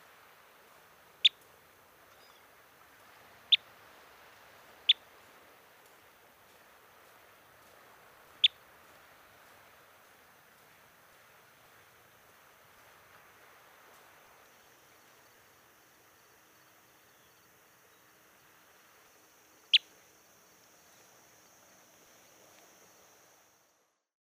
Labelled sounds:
Wilson's Plover (Charadrius wilsonia)
- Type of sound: call